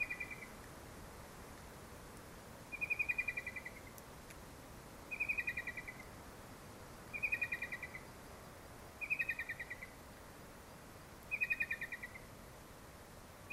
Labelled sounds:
Speckle-breasted Antpitta (Cryptopezus nattereri)
- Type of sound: call